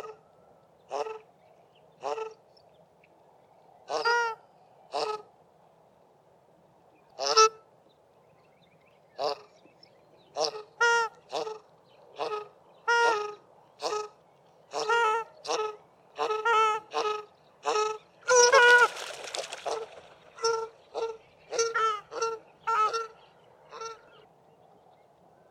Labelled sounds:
South African Shelduck (Tadorna cana)